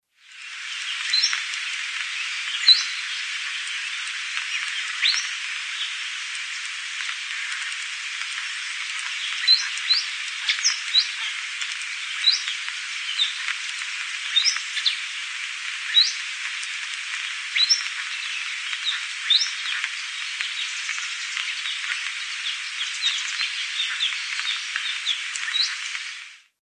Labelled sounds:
Bristle-crowned Starling (Onychognathus salvadorii)
- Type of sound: call
- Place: Lake Baringo Club, Lake Baringo, Kenya
- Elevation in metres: 1000
- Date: 2012-03-04 12:00